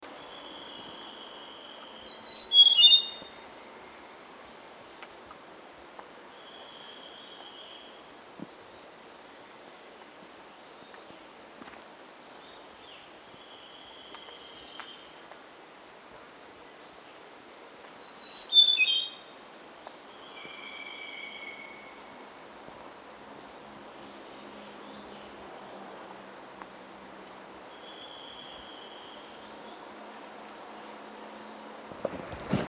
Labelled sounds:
White-tailed Robin (Myiomela leucura)
- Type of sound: song
- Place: Taiwan
- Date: 2002-01-03
- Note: two bursts of song